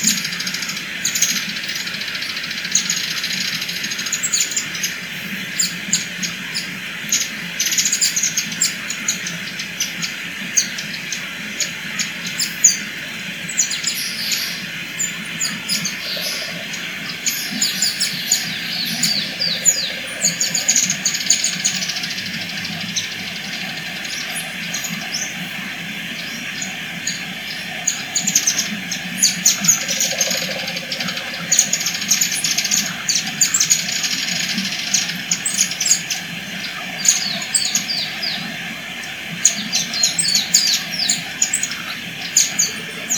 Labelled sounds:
Fiery Topaz (Topaza pyra)
- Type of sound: call, flight call
- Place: Pueblo Nuevo, Mitú, Colombia
- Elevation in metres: 200
- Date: 2022-02-04 06:10
- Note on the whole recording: Three males calling from a small black-water creek